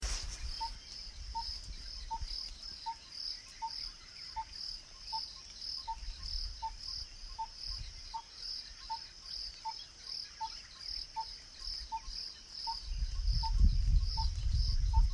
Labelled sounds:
Red-rumped Tinkerbird (Pogoniulus atroflavus)
- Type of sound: song
- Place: Nguéngué Forest, Cameroon
- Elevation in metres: 1200
- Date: 2018-02-26 09:30
- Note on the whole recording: Calling in thick herbage in a field adjacent to a coffee plantation